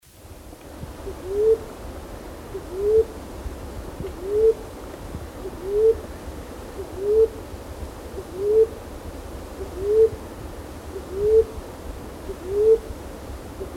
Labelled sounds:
Maroon-chested Ground Dove (Paraclaravis mondetoura)
- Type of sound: song
- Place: Zamora-Chinchipe: Ventanilla, Reserva Tapichalaca, Ecuador
- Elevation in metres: 2750
- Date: 2005-08-30 09:00